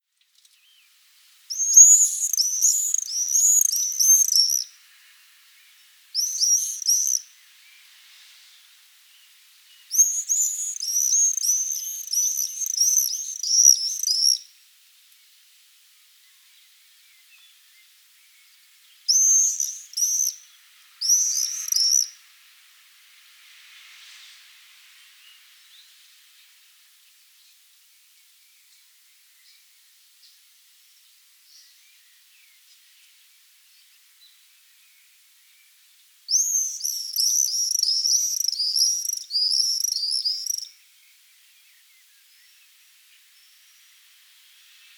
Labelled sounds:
Common Swift (Apus apus)
- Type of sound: call
- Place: Amsterdam, Purmerweg (near Amsterdam), Amsterdam, Noord-Holland, Netherlands
- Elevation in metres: 0
- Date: 2015-05-08
- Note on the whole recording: Bird inside nest